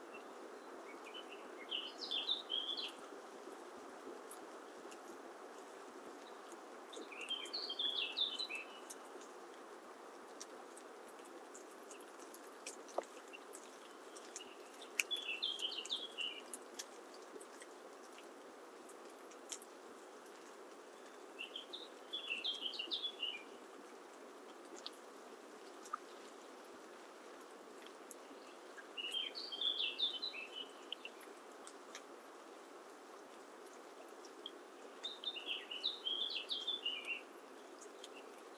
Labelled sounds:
Eurasian Blackcap (Sylvia atricapilla)
- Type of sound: song